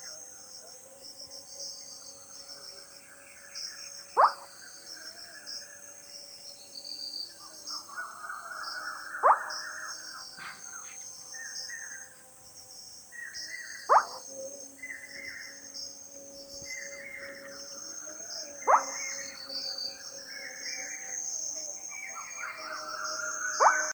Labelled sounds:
Indian Scops Owl (Otus bakkamoena)
- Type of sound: call